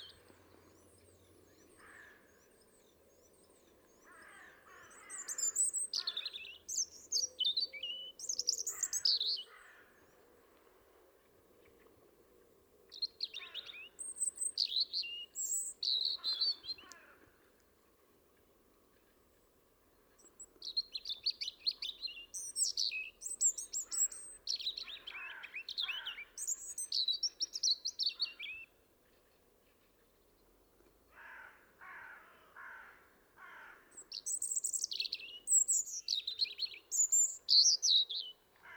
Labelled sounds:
European Robin (Erithacus rubecula)
- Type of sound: song